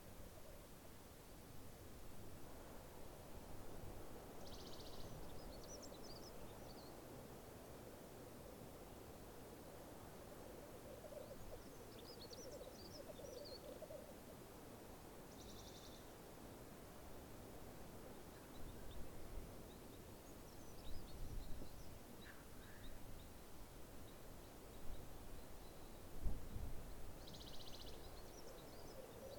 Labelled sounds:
Black Grouse (Lyrurus tetrix)
- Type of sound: song